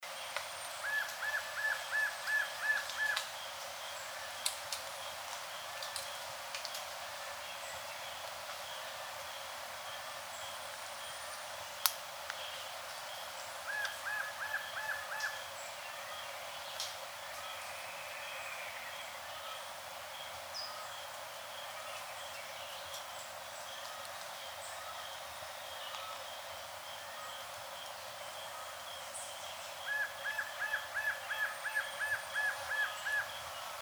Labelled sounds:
Variable Antshrike (Thamnophilus caerulescens)
- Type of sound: song
- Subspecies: cearensis
- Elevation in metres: 130
- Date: 2020-10-17 09:30